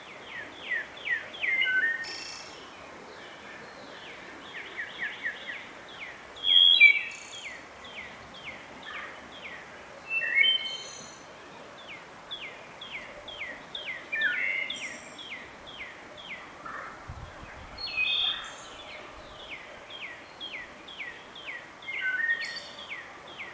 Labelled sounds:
Wood Thrush (Hylocichla mustelina)
- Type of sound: song